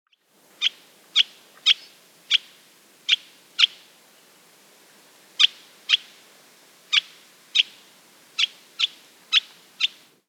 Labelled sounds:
Grey-fronted Honeyeater (Ptilotula plumula)
- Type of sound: call
- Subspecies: plumula
- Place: Mount Gibson Sanctuary, Western Australia, Australia
- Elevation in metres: 340
- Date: 2017-08-02 08:30